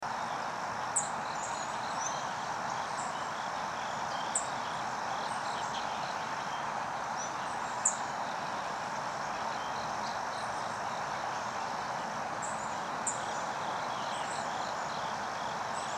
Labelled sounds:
Black-faced Bunting (Emberiza spodocephala)
- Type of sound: call
- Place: Olympic Park, Beijing, China
- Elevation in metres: 40
- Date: 2022-09-27 06:30
- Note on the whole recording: Sony A10 + omni mics